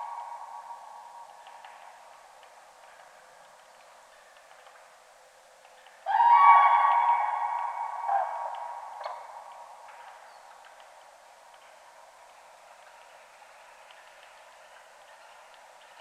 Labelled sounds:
Common Crane (Grus grus)